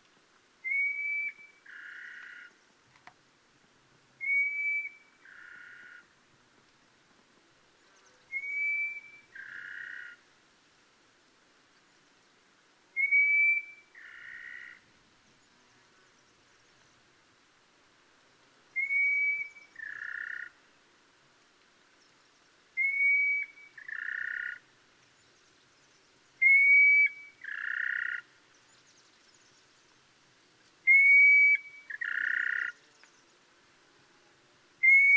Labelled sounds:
Muisca Antpitta (Grallaria rufula)